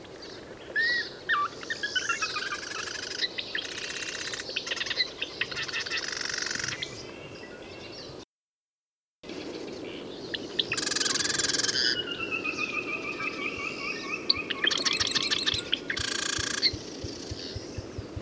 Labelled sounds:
Sora (Porzana carolina)
- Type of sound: call
- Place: Big Bar Lake, British Columbia, Canada
- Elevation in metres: 1100
- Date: 2019-04-28 15:30
- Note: Recording normalized to -3 dB